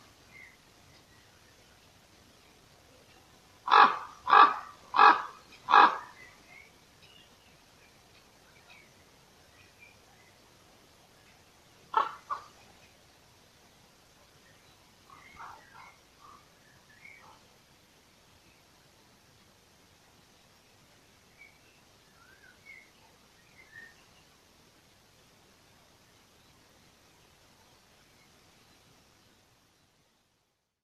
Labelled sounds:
Northern Raven (Corvus corax)
- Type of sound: call